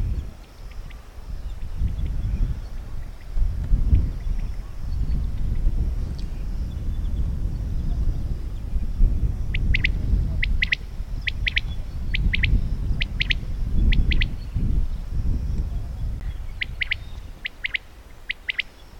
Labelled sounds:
Common Quail (Coturnix coturnix)
- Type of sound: call